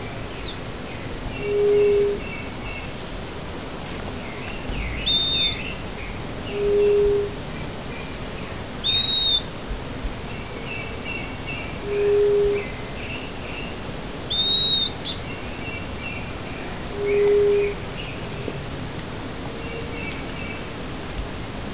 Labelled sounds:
Southern Beardless Tyrannulet (Camptostoma obsoletum)
- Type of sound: song